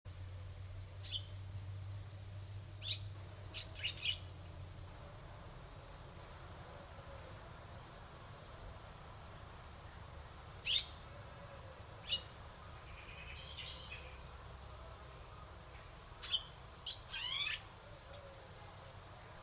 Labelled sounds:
Red-rumped Swallow (Cecropis daurica)
- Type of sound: call, flight call, song
- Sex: female, male
- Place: Santa María de Trassierra, Córdoba, Andalucía, Spain
- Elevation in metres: 400
- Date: 2017-08-20